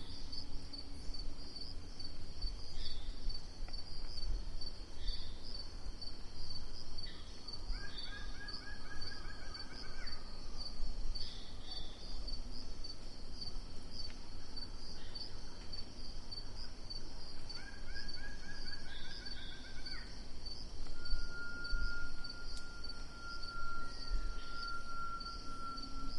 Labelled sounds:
Brazilian Tinamou (Crypturellus strigulosus)
- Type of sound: song